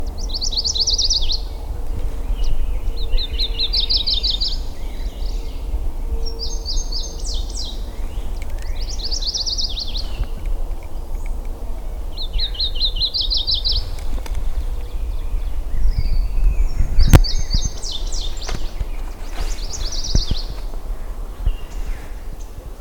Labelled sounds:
Chestnut-sided Warbler (Setophaga pensylvanica)
- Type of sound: song
- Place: Michigan, Port Huron SGA, United States
- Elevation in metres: 250
- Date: 2008-05-29
- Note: Two males singing within 10m of each other